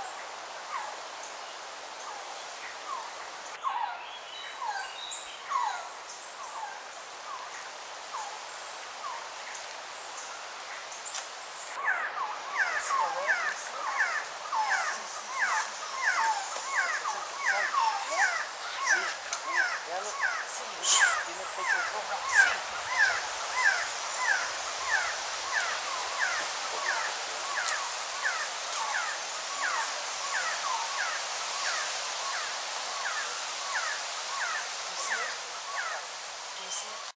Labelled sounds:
Resplendent Quetzal (Pharomachrus mocinno)